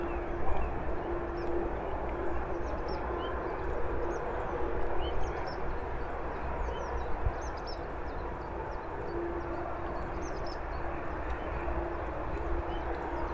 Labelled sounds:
Barn Swallow (Hirundo rustica)
- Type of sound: flight call
- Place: Naturbeobachtung Okeraue Rieselfelder (near Braunschweig), Niedersachsen, Germany
- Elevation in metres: 60
- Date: 2021-04-30 07:55